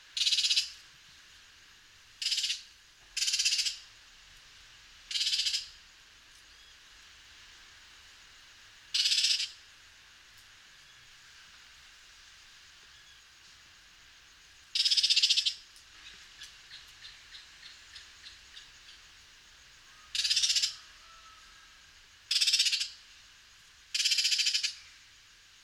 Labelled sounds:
Streak-backed Oriole (Icterus pustulatus)
- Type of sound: call
- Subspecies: formosus
- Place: Ventanilla, Mazunte, Santa María Tonameca, Oaxaca, Mexico
- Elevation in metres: 60
- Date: 2021-01-08 07:00